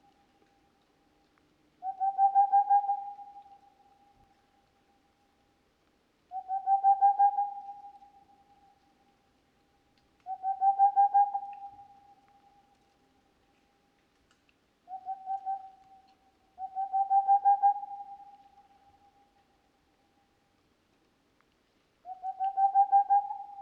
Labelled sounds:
Boreal Owl (Aegolius funereus)
- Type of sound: song